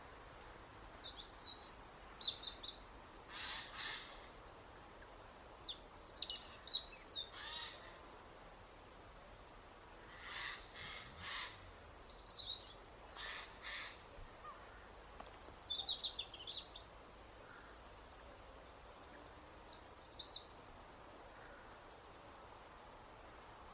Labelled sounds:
European Robin (Erithacus rubecula)
- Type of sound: song
- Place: Margem do Rio Minho, Vila Nova de Cerveira, Viana do Castelo, Portugal
- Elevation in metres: 0
- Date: 2021-08-21 10:00